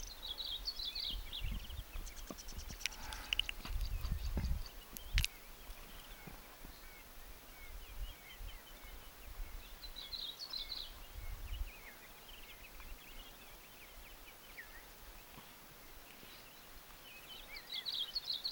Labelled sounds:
Yellow-bellied Eremomela (Eremomela icteropygialis)
- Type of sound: call